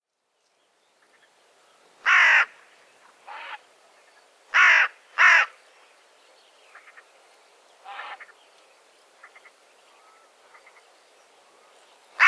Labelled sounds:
Carrion Crow (Corvus corone)
- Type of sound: alarm call
- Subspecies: orientalis
- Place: Bilikol lake, Kazakhstan
- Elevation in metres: 440
- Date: 2012-04-27 07:30
- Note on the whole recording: calls of pair near nest